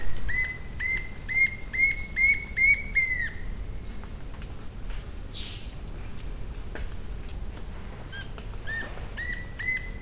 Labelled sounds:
Citron-bellied Attila (Attila citriniventris)
- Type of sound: song
- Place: Piedritas, Pando, BO, Bolivia
- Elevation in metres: 150
- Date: 2005-11-01 06:40
- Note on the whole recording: Habitat: Stunted forest. Weather: Hot, humid. Perch height: 10m. Distance to observer: 8m. Id-ed by: Voice+sight. Sex of main vocalizer: ?. Number vocalizing: 1